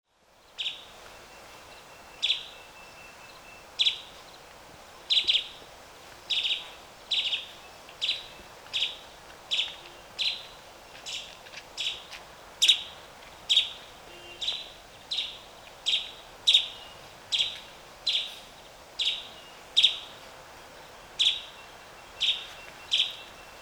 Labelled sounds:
Streaked Spiderhunter (Arachnothera magna)
- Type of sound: call
- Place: Mishmi, India
- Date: 2010-03-27